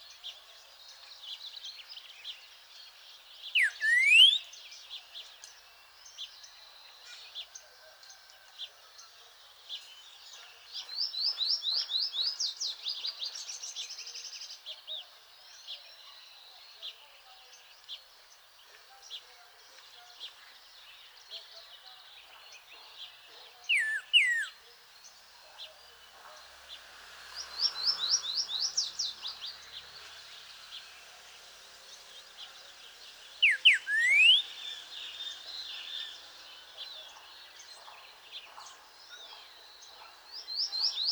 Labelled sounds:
Cinnamon-bellied Saltator (Saltator grandis)
- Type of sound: song